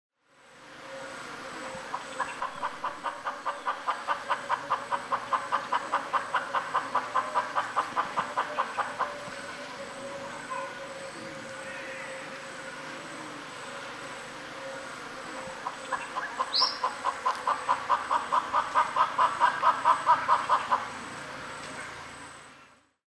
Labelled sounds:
Von der Decken's Hornbill (Tockus deckeni)
- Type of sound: song
- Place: Sof Omar, Ethiopia
- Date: 2015-12-11 12:00